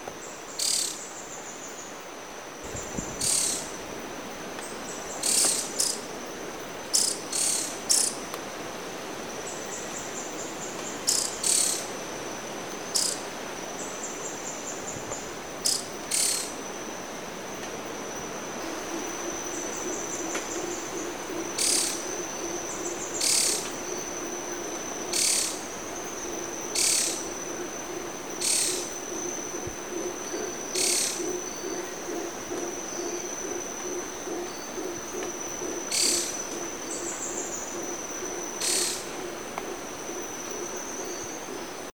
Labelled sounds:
Spotted Antbird (Hylophylax naevioides)
- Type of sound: alarm call